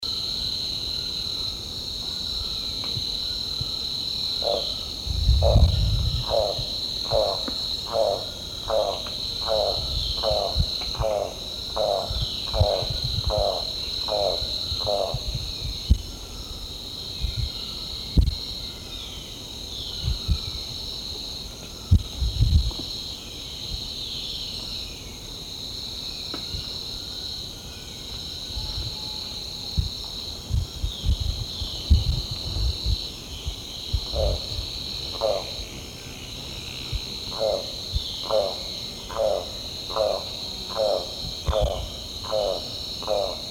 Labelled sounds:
Golden-collared Toucanet (Selenidera reinwardtii)
- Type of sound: song
- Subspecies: reinwardtii
- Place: Napo: El Para, E of Archidona, Ecuador
- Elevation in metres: 805
- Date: 2002-07-23 09:10